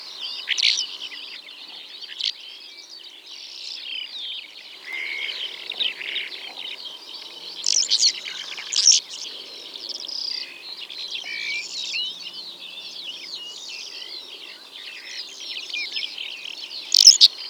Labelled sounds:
Calandra Lark (Melanocorypha calandra)
- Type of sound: flight call
- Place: Saint-Martin-de-Crau, Bouches-du-Rhône, Provence-Alpes-Côte d'Azur, France
- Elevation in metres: 20
- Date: 2018-04-14 08:00